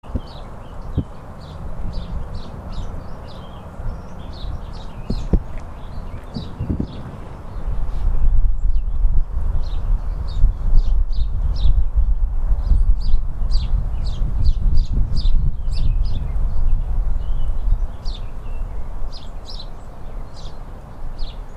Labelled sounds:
House Sparrow (Passer domesticus)
- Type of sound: song
- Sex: male
- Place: parque del alamillo, sevilla, andalucía, Spain
- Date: 2014-01-27
- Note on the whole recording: A male sing on a tree. Great urban park with natural vegetation. Sorry for the wind. Un gorrión macho canta en un grupo de árboles. Gran parque periurbano con gran cantidad de árboles y arbustos autóptonos. Perdón por el viento